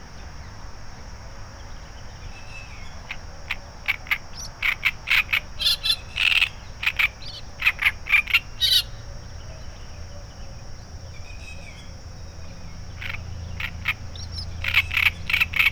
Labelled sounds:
Great Reed Warbler (Acrocephalus arundinaceus)
- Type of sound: song